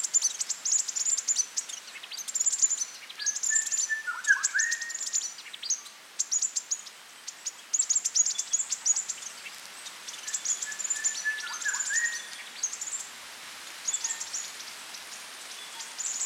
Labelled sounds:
Buff-rumped Thornbill (Acanthiza reguloides)
- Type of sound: call